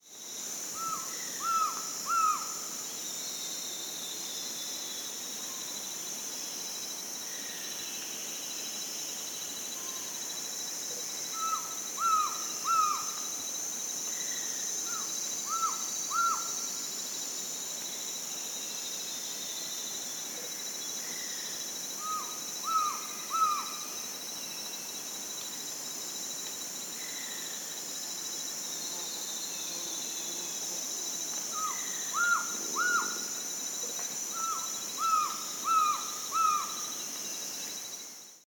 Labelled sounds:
Black-throated Trogon (Trogon rufus)
- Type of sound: song
- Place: Porto Alegre camp -- Biological Dynamics of Forest Fragments Project, Brazil
- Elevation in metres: 150
- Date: 2018-07-09 06:26